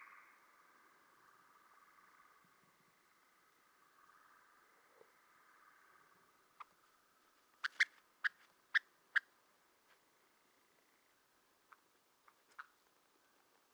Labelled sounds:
European Nightjar (Caprimulgus europaeus)